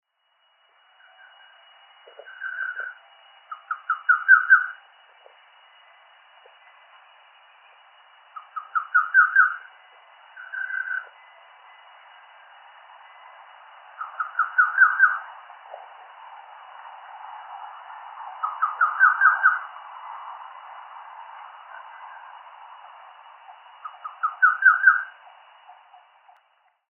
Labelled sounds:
Orange-breasted Trogon (Harpactes oreskios)
- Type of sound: call
- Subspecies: uniformis
- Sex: male
- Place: Perlis State Park, Perlis, Malaysia
- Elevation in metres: 440
- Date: 2022-01-16 16:00